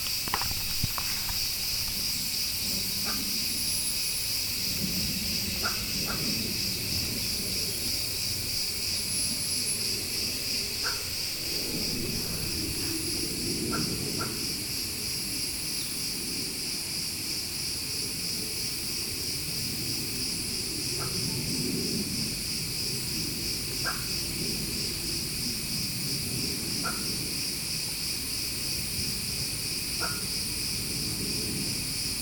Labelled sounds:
Mountain Peacock-Pheasant (Polyplectron inopinatum)
- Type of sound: call
- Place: berjaya hills Bukit Tinggi, Malaysia
- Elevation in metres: 700
- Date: 2017-09-13 07:30